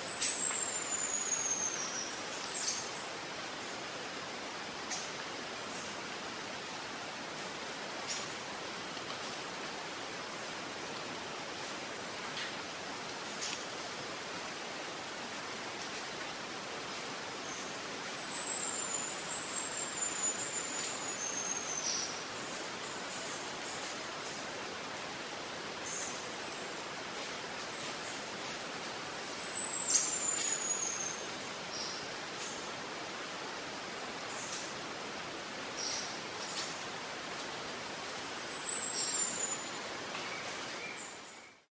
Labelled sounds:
Golden-eyed Flowerpiercer (Diglossa glauca)